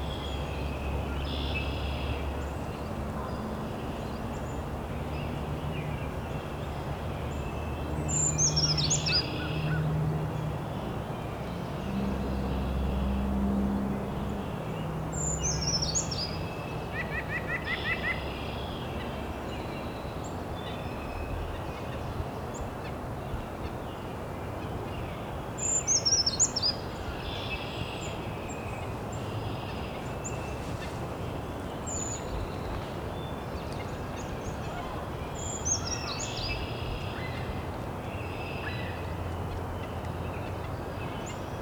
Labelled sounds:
Brown Creeper (Certhia americana)